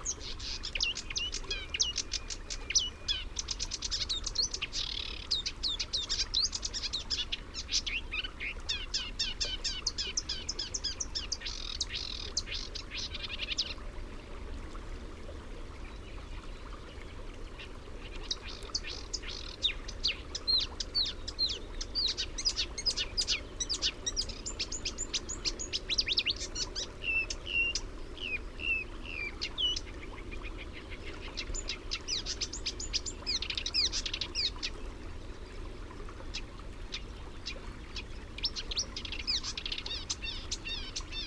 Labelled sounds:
Marsh Warbler (Acrocephalus palustris)